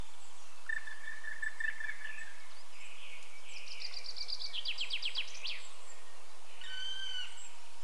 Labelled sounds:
Black Woodpecker (Dryocopus martius)
- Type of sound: call, flight call
- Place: Mosnang, Toggenburg, Sankt Gallen, Switzerland
- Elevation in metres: 1100
- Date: 2019-04-23 06:30